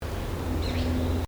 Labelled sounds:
Veery (Catharus fuscescens)
- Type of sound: alarm call, call
- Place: New York (near Millbrook), Dutchess County, New York, United States
- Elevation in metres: 140
- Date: 2013-07-02 21:00